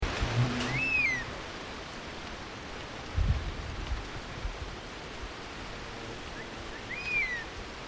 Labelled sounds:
Black Hawk-Eagle (Spizaetus tyrannus)
- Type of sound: call
- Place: Buena Vista, Santa Cruz, Bolivia
- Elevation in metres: 325
- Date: 1999-08-25 11:15
- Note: On the grounds of Robin Clark's Hotel Flora y Fauna